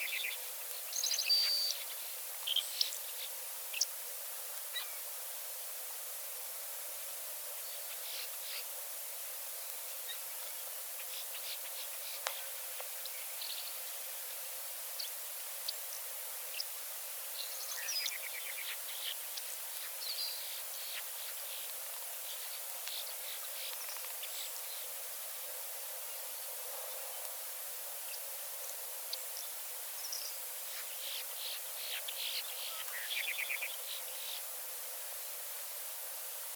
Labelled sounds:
Saltmarsh Sparrow (Ammospiza caudacuta)
- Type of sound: song